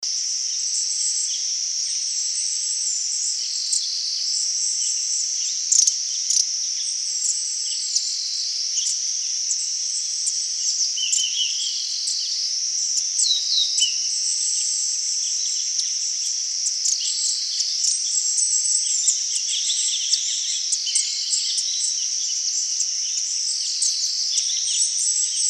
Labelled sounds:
Black-throated Bushtit (Aegithalos concinnus)
- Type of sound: call
- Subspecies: iredalei
- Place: Yonkola Highway at 2200m, Bhutan
- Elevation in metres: 2200
- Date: 2019-11-16 10:17